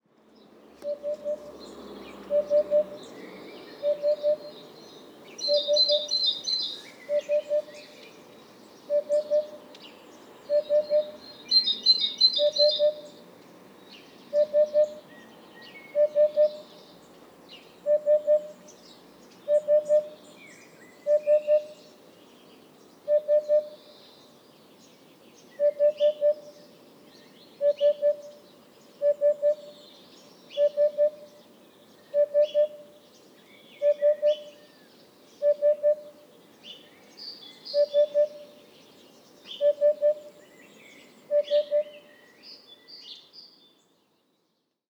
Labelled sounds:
Eurasian Hoopoe (Upupa epops)
- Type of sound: song
- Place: Arrondissement de Tarbes (near Séméac), Hautes-Pyrénées, Occitanie, France
- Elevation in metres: 320
- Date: 2024-04-28 08:24